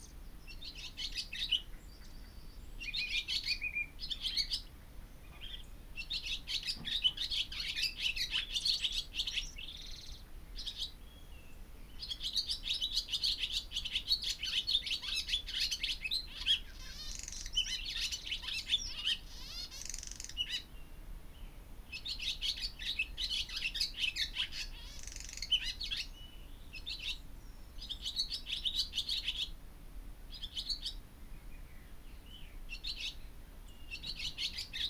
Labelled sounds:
Barn Swallow (Hirundo rustica)
- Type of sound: song
- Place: Ryedale District (near Helperthorpe), North Yorkshire, England, United Kingdom
- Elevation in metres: 80
- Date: 2017-07-08 03:50